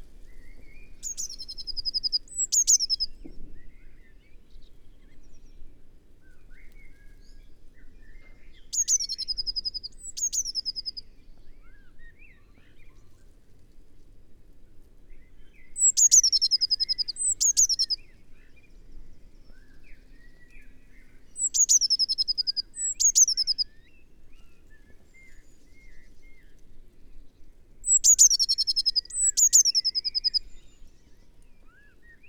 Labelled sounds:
Eurasian Blue Tit (Cyanistes caeruleus)
- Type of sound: call